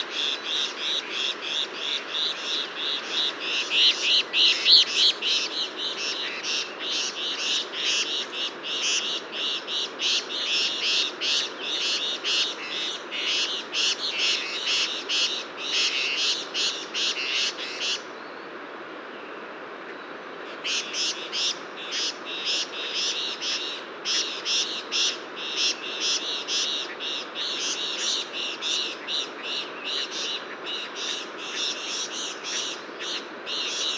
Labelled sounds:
Steere's Liocichla (Liocichla steerii)
- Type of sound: alarm call, call
- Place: Nanheng, Taiwan
- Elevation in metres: 2500
- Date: 2020-06-17 08:00